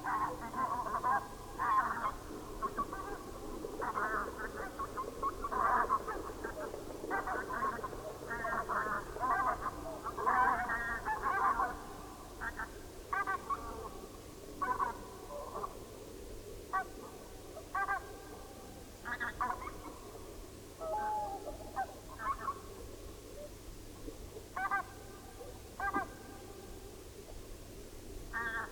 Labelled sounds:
Taiga Bean Goose (Anser fabalis)